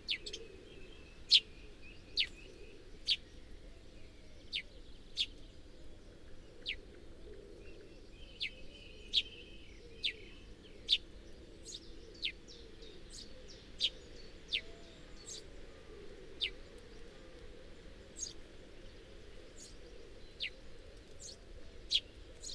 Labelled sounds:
Eurasian Tree Sparrow (Passer montanus)
- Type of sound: call